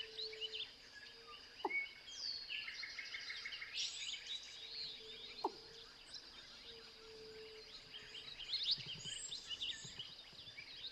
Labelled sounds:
Lesser Roadrunner (Geococcyx velox)
- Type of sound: call